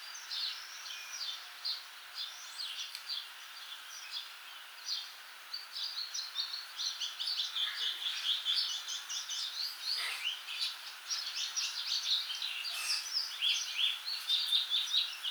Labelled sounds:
Red-chested Swallow (Hirundo lucida)
- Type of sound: song